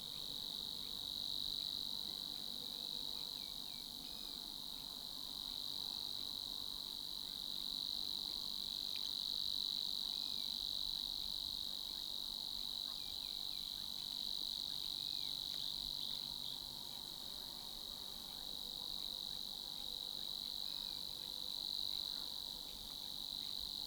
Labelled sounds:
Savi's Warbler (Locustella luscinioides)
- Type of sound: song